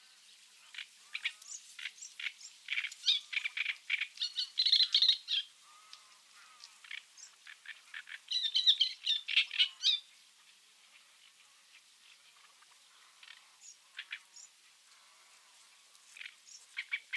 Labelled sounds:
Great Reed Warbler (Acrocephalus arundinaceus)
- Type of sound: song